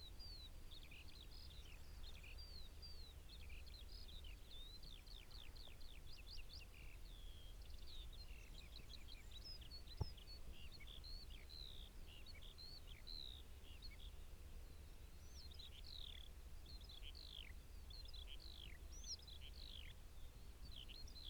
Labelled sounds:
Eurasian Skylark (Alauda arvensis)
- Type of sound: song